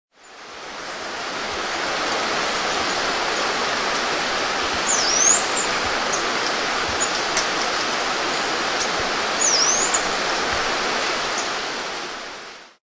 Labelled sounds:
Azure-rumped Tanager (Poecilostreptus cabanisi)
- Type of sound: call, song
- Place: Finca Los Andes, Guatemala
- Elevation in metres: 1650
- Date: 2009-03-04 10:00